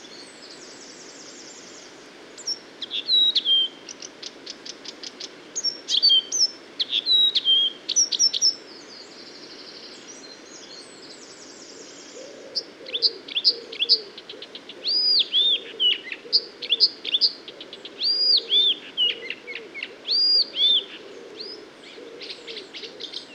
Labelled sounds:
Blyth's Reed Warbler (Acrocephalus dumetorum)
- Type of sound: song